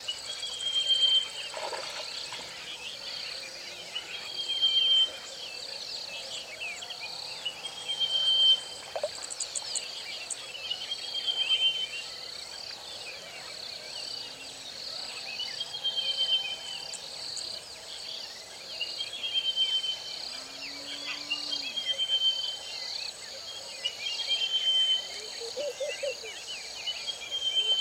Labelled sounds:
Orange-breasted Bushshrike (Chlorophoneus sulfureopectus)
- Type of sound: call
- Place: Zaagkuildrift road to Kgomo-Kgomo, Gauteng, South Africa
- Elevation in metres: 1000
- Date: 2021-02-25 07:30
- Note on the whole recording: Cattle calling from nearby village